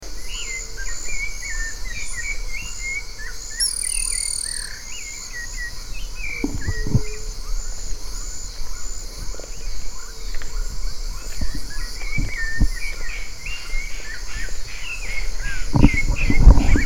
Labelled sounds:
Straneck's Tyrannulet (Serpophaga griseicapilla)
- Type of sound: song
- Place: Estancia La Emilia (cercanías al casco), Argentina
- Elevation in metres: 60
- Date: 2014-11-17 18:00
- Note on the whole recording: BLL459-09. Stable very high pitch. Monosilabic. In september? See comments at López-Lanús y Mencia (2017) Diversidad, abundancia y estado de conservación de las aves de los riachos Monte Lindo y Pilagá en el este de la provincia de Formosa, Argentina. Nótulas Faunísticas. Segunda Serie